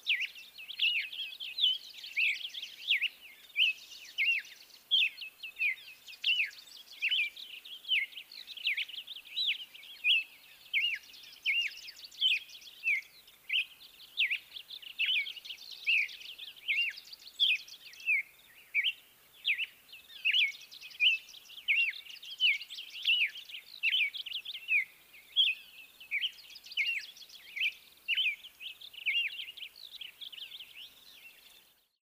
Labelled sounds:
Hepatic Tanager (Piranga hepatica)
- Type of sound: song